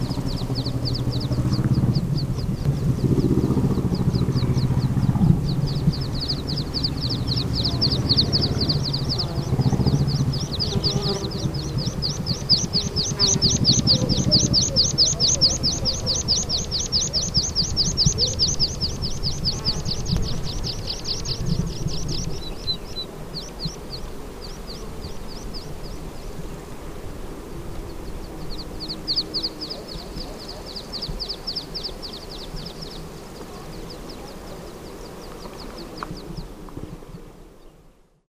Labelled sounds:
Water Pipit (Anthus spinoletta)
- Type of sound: song